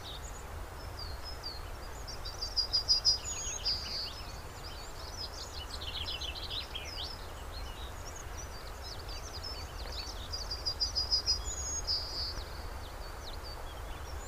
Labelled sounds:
Yellowhammer (Emberiza citrinella)
- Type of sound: song